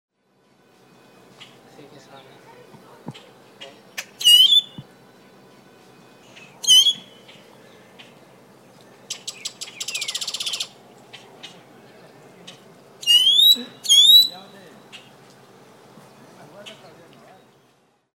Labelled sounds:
Great-tailed Grackle (Quiscalus mexicanus)
- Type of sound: song
- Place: Casitas, Jambelí, El Oro, Ecuador
- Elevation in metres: 0
- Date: 2015-11-05 10:00